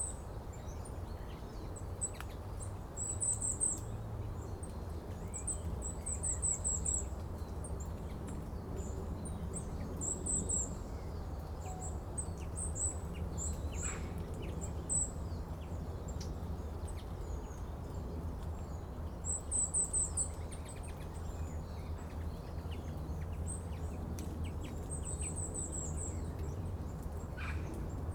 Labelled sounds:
Goldcrest (Regulus regulus)
- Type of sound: call